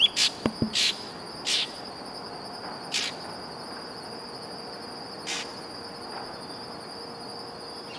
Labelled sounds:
Bronzed Drongo (Dicrurus aeneus)
- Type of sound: call
- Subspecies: braunianus
- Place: Xinshi District, Tainan City, Taiwan
- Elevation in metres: 40
- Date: 2019-03-24 18:25
- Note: An individual calling while feeding on a small bird. Edited: High pass 245Hz, 20db/decade; Normalized -6db. Olympus LS-14